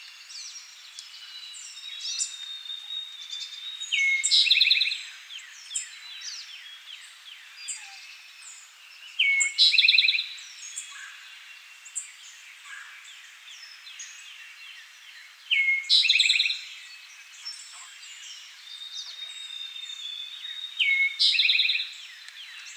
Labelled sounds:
Eastern Towhee (Pipilo erythrophthalmus)
- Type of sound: song
- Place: Hendrix Habitat - Fairview, Williamson County, Tennessee, United States
- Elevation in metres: 260
- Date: 2019-04-12 12:00